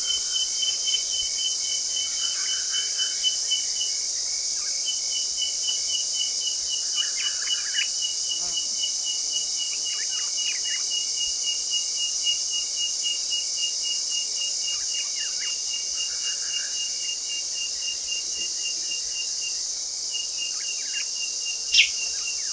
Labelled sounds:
Yellow-lored Bristlebill (Bleda notatus)